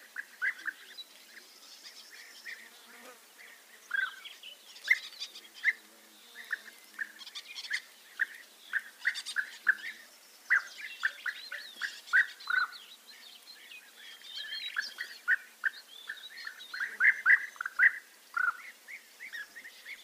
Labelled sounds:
European Bee-eater (Merops apiaster)